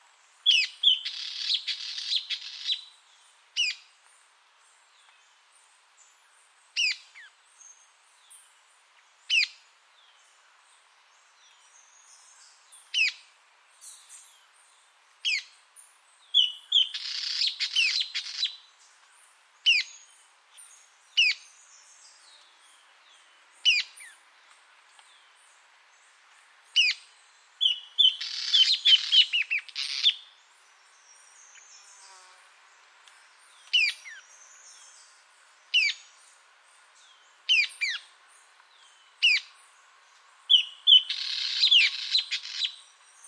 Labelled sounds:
Klages's Antbird (Drymophila klagesi)
- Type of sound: song
- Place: RNA Hormiguero de Torcoroma, Ocaña, Norte de Santander, Colombia
- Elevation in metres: 1600
- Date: 2016-12-23 07:00